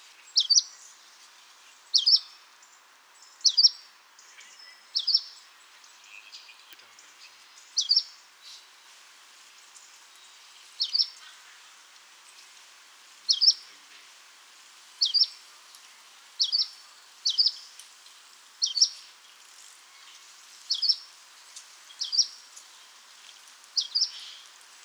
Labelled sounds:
Hume's Leaf Warbler (Phylloscopus humei)
- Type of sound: call
- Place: Rozenbroeken, Gent, Oost-Vlaanderen, Belgium
- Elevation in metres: 10
- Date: 2022-11-21